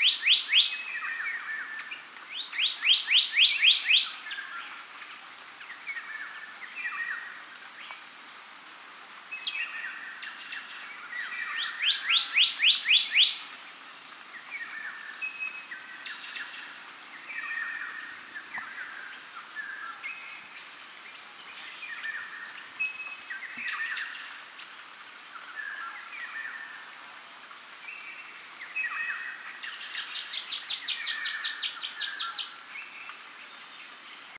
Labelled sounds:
Black-naped Monarch (Hypothymis azurea)
- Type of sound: song